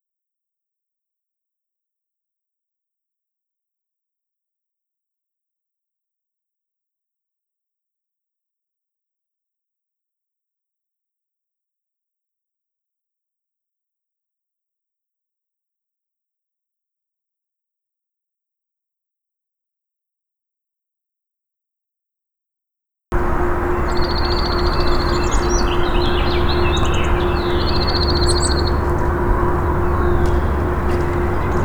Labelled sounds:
Dark-eyed Junco (Junco hyemalis)
- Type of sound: song
- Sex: male
- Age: adult
- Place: Yard, Croton, New York, United States
- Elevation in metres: 20
- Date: 2021-03-21 06:30